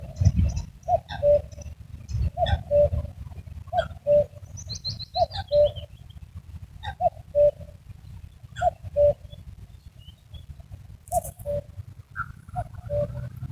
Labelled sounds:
Common Cuckoo (Cuculus canorus)
- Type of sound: call
- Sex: male
- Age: adult
- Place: Amsterdam, Amsterdam, Noord-Holland, Netherlands
- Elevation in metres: 0
- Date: 2020-05-02 10:05